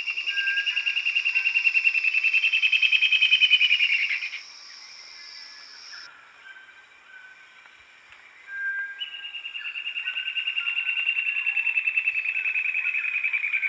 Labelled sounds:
White-browed Antbird (Myrmoborus leucophrys)